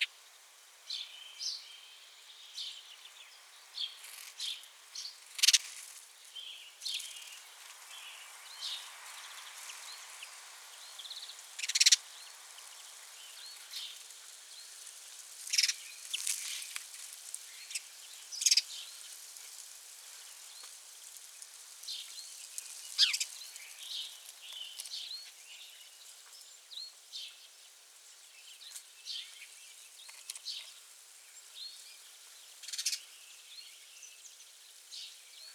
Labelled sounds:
Eurasian Tree Sparrow (Passer montanus)